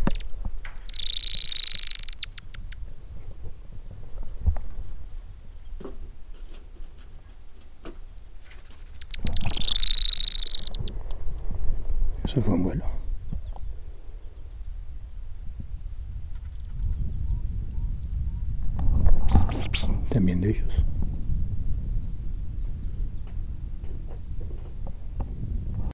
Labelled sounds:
Buff-winged Cinclodes (Cinclodes fuscus)
- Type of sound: call